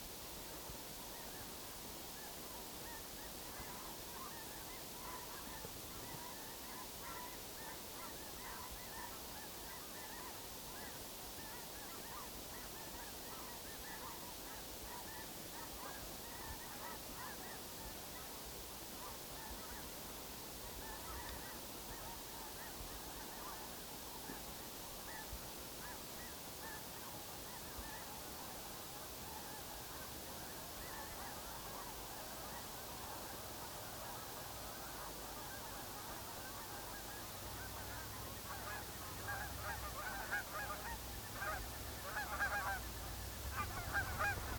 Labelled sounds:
Snow Goose (Anser caerulescens)
- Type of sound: call
- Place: Cut Bank, Glacier County, Montana, United States
- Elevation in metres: 1100
- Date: 2017-11-04 19:15